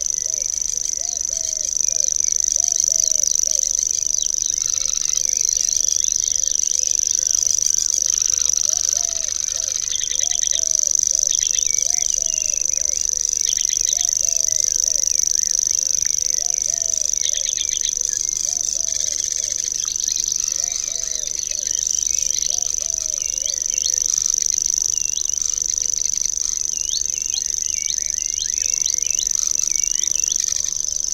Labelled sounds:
Common Grasshopper Warbler (Locustella naevia)
- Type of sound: song